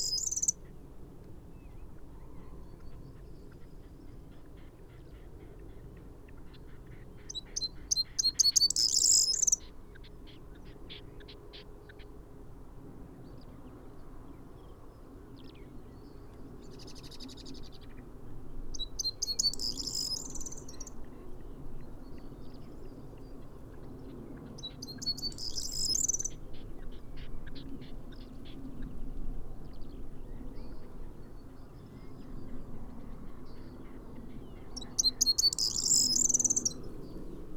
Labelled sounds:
Corn Bunting (Emberiza calandra)
- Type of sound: song